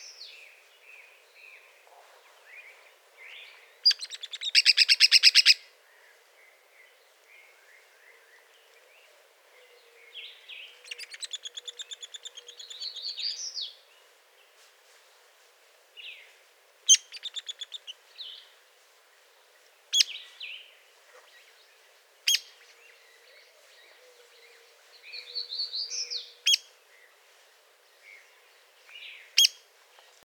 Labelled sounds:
Arizona Woodpecker (Leuconotopicus arizonae)
- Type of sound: begging call